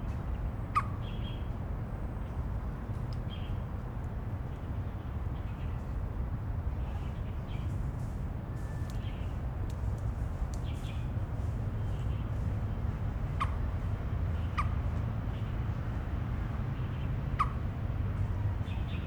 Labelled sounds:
Taiwan Barbet (Psilopogon nuchalis)
- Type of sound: song